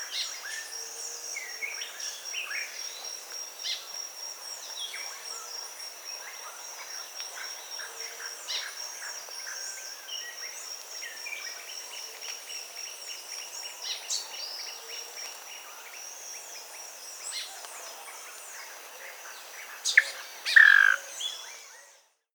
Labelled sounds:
Slaty-headed Tody-Flycatcher (Poecilotriccus sylvia)